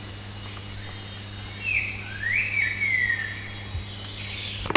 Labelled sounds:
Slate-colored Grosbeak (Saltator grossus)
- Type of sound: song
- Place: Pantiacolla Lodge, Madre de Dios, Peru
- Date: 2001-10-09
- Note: single song. Habitat: Evergreen lowland forest, Seasonally flooded forest. Ref: PC12B563